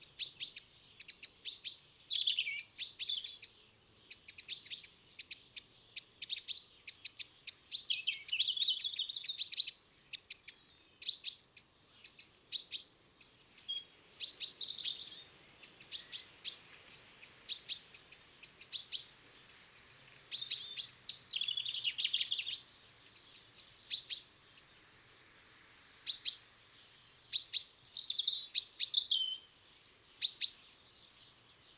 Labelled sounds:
Common Chaffinch (Fringilla coelebs)
- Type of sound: alarm call
- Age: adult
- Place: Plélan-le-Grand, Ille-et-Vilaine, Bretagne, France
- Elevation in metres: 120
- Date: 2021-02-28 15:28
- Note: Tascam DR05 - Dodotronic parabole. Above a black cat